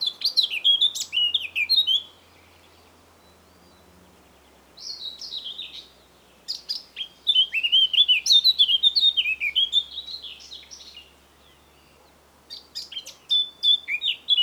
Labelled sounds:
Eurasian Blackcap (Sylvia atricapilla)
- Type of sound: song